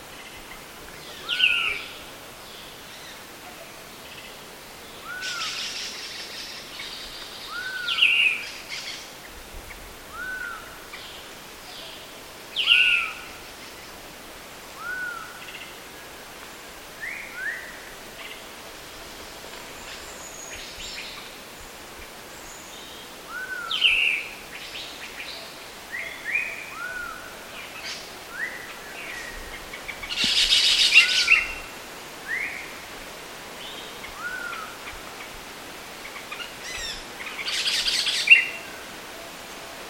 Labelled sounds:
Philippine Bulbul (Hypsipetes philippinus)
- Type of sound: call, song
- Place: Subic Bay, Bataan, Central Luzon, Philippines
- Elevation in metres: 160
- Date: 2016-02-20 10:00